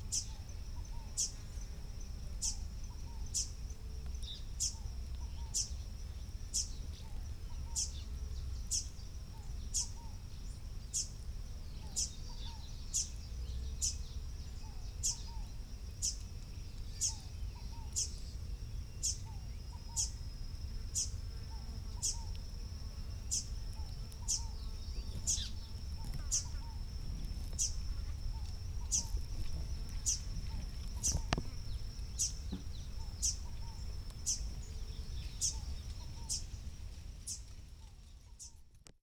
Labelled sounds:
Yellow-bellied Seedeater (Sporophila nigricollis)
- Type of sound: song